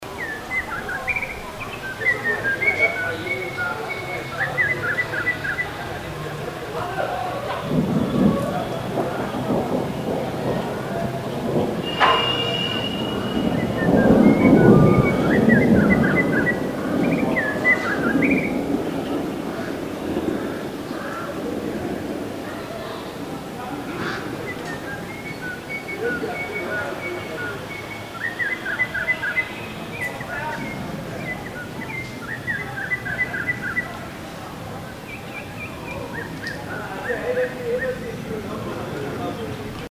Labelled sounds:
Snowy-crowned Robin-Chat (Cossypha niveicapilla)
- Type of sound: song
- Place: Cameroon Kilum Lodge, Njotin, Cameroon
- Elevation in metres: 2300
- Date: 2012-03-04